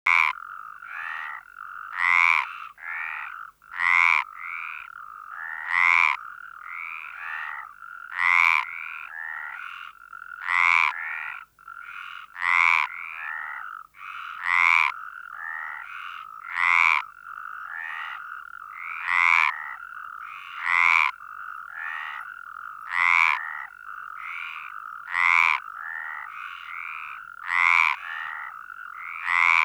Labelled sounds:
Mediterranean Tree Frog (Hyla meridionalis)
- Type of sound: advertisement call
- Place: Gordes, Vaucluse, Provence-Alpes-Côte d'Azur, France
- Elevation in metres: 220
- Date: 1981-05-15 22:00